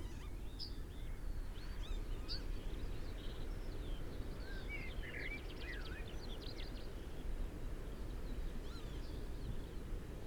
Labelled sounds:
Northern Lapwing (Vanellus vanellus)
- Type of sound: call